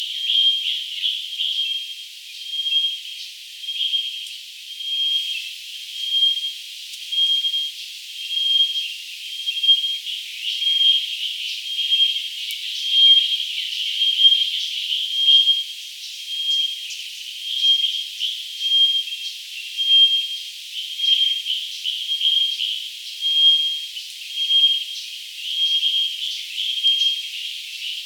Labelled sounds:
Black-faced Rufous Warbler (Bathmocercus rufus)
- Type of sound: song
- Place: Agoro Agu Forest Reserve, Lamwo, Northern Region, Uganda
- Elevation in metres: 1900
- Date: 2016-08-09 07:00